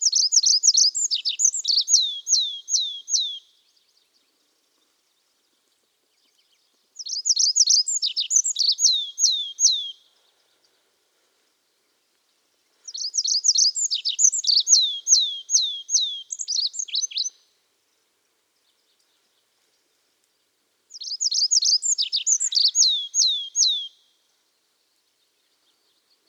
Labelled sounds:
Olive-backed Pipit (Anthus hodgsoni)
- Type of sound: song